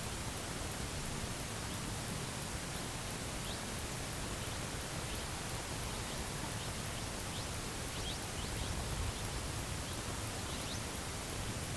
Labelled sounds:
Mandarin Duck (Aix galericulata)
- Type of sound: song